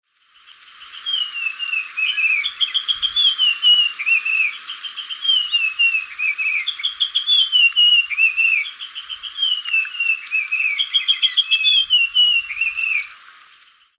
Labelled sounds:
Russet-crowned Warbler (Myiothlypis coronata)
- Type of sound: duet
- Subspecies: castaneiceps
- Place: Loja: Cerro Colambo, Ecuador
- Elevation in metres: 2300